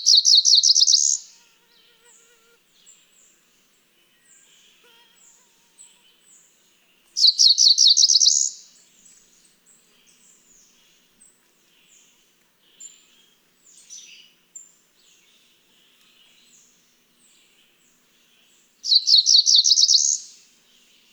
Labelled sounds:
Cerulean Warbler (Setophaga cerulea)
- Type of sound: song